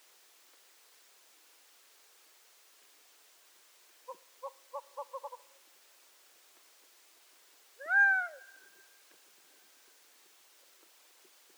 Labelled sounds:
Gambel's Quail (Callipepla gambelii)
- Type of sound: call